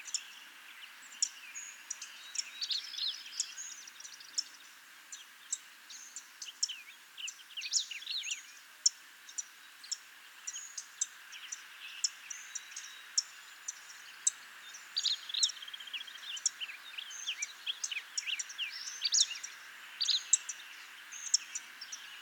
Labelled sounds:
Buff-breasted Flycatcher (Empidonax fulvifrons)
- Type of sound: song